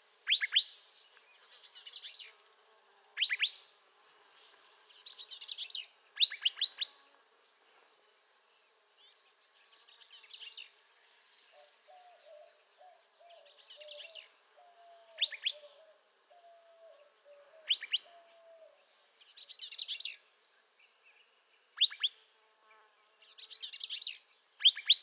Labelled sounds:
Curve-billed Thrasher (Toxostoma curvirostre)
- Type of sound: call